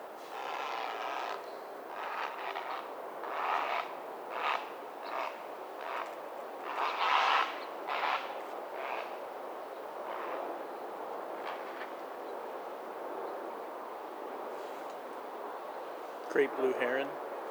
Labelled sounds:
Great Blue Heron (Ardea herodias)
- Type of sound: call
- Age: adult
- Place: Smith Bybee Wetlands, North Portland, Multnomah County, Oregon, United States
- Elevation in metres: 0
- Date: 2021-09-16 12:23